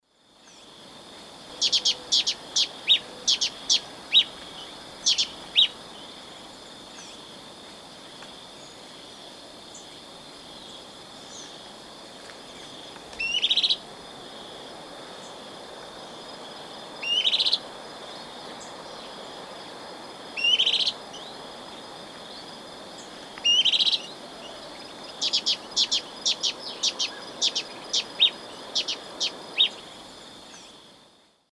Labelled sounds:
Olive-chested Flycatcher (Myiophobus cryptoxanthus)
- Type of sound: calls, song-like notes
- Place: Zamora-Chinchipe: S of Palanda, Ecuador
- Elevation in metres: 1200